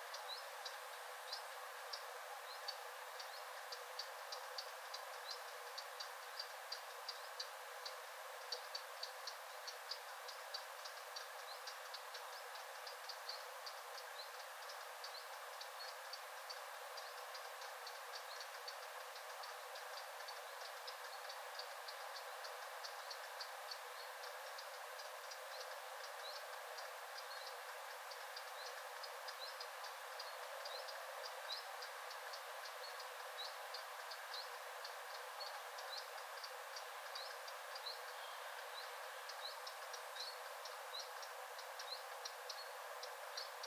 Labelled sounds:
Eurasian Blackcap (Sylvia atricapilla)
- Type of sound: alarm call